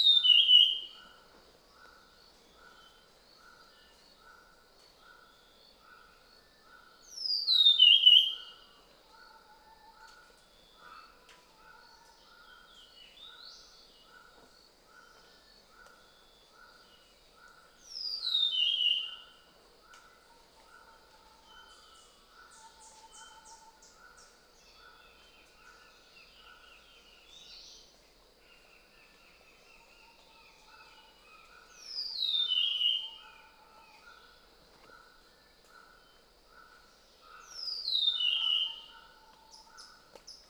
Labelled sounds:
White-breasted Wood Wren (Henicorhina leucosticta)
- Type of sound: song